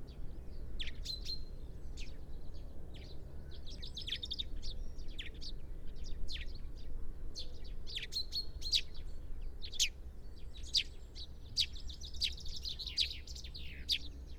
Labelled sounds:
Eurasian Tree Sparrow (Passer montanus)
- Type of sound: call